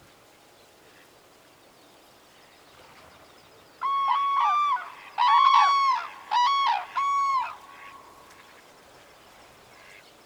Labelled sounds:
Common Crane (Grus grus)
- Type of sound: call
- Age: adult
- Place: Gmina Poniec (near Rokosowo), Gostyń County, Greater Poland Voivodeship, Poland
- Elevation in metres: 90
- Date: 2023-01-08 12:20
- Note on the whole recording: Meadow complex. 4 birds calling from the ground just before take off. No edit